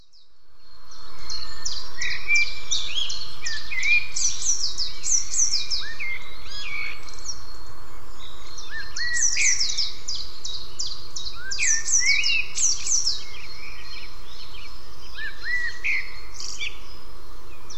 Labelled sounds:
Common Blackbird (Turdus merula)
- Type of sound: imitation, song
- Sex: male
- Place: Mare aux Fées, Fontainebleau, Seine-et-Marne, Île-de-France, France
- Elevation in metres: 130
- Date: 1994-03-27 6:15
- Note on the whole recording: Mimicry/imitation : this blackbird was most notable for its woodpecker imitations. Mimicry of Picus canus (only 2 notes) : 1'11'' and 1'51''